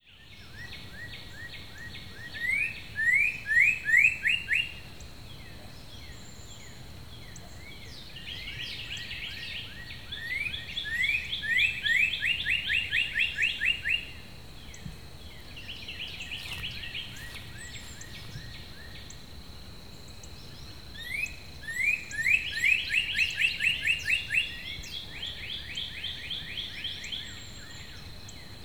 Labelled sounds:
Northern Cardinal (Cardinalis cardinalis)
- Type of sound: call, song
- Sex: male
- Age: adult
- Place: Dearborn Park (near Decatur), DeKalb County, Georgia, United States
- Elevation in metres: 280
- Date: 2010-05-22 08:30